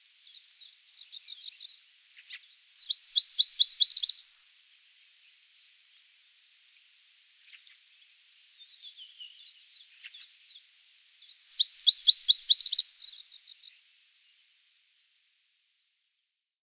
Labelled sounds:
Common Reed Bunting (Emberiza schoeniclus)
- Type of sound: song